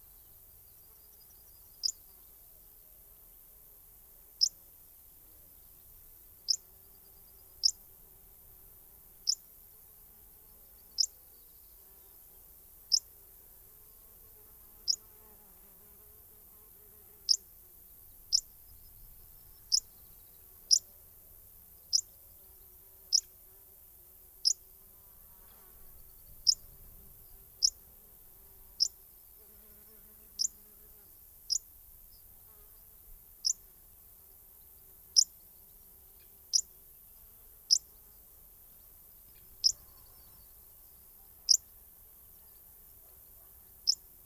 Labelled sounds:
Corn Bunting (Emberiza calandra)